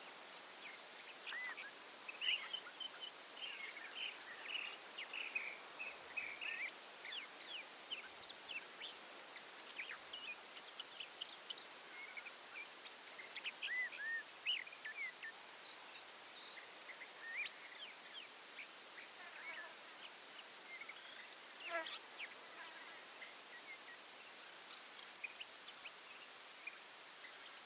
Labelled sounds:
LeConte's Thrasher (Toxostoma lecontei)
- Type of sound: song